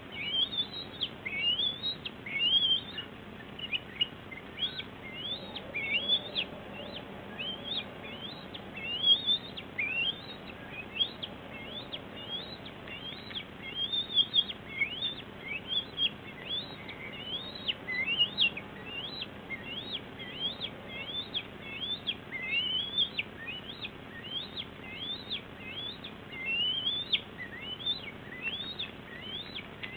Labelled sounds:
Crested Honey Buzzard (Pernis ptilorhynchus)
- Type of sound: begging call